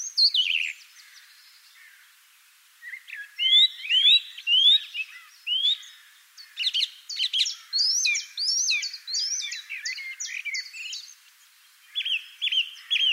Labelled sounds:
Song Thrush (Turdus philomelos)
- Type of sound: song